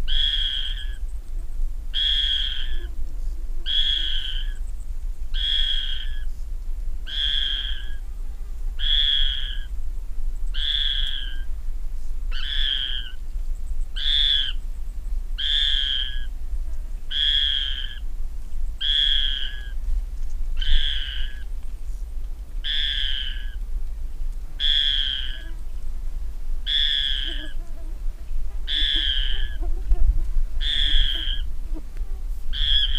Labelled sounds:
Ocellated Crake (Micropygia schomburgkii)
- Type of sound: song